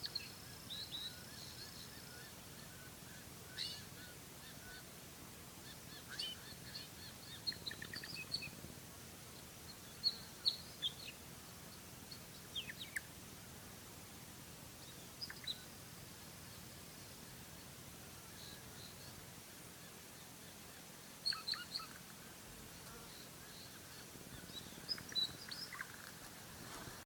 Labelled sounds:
White-fronted Honeyeater (Purnella albifrons)
- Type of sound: call